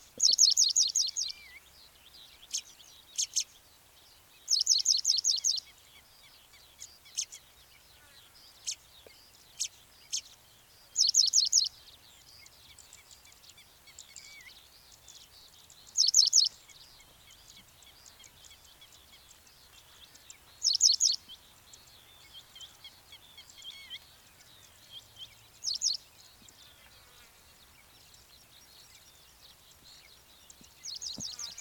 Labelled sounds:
Paddyfield Pipit (Anthus rufulus)
- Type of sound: Singing / Calling?
- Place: eBird hotspot Lam Takhong Dam--Ta Ngoi scrub & farmlands, Nakhon Ratchasima, Thailand
- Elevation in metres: 280
- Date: 2020-05-16 12:30
- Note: Recorded with my ZOOM H5 Handy Recorder. High Pass Filter applied with Audacity Sitting next to the dirt track singing / calling